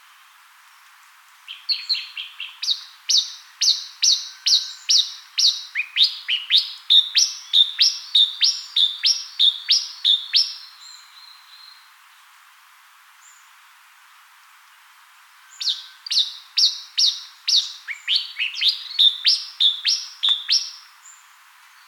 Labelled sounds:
Red-faced Cisticola (Cisticola erythrops)
- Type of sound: song
- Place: Agoro Agu Forest Reserve, Lamwo, Northern Region, Uganda
- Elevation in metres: 1900
- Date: 2016-08-08 07:45
- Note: Duetting pair